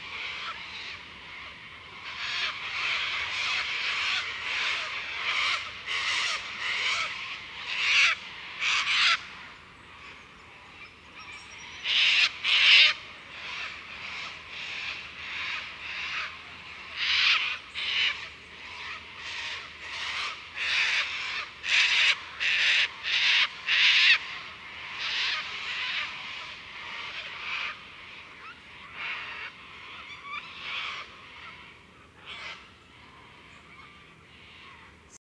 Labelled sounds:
Sulphur-crested Cockatoo (Cacatua galerita)